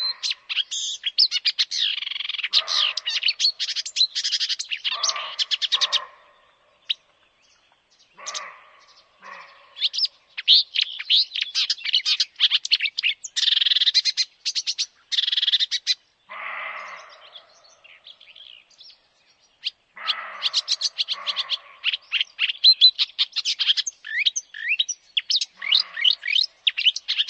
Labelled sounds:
Marsh Warbler (Acrocephalus palustris)